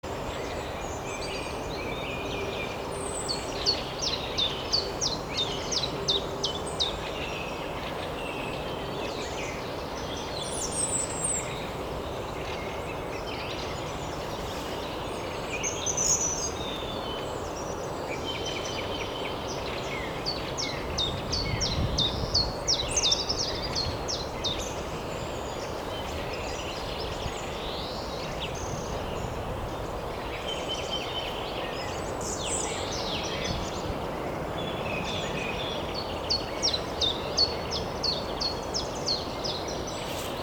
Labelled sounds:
Common Chiffchaff (Phylloscopus collybita)
- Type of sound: song
- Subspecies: abietinus
- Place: Cheboksary, gorod Cheboksary, Республика Чувашская - Чувашия, Russian Federation
- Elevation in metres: 190
- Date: 2016-04-15 08:30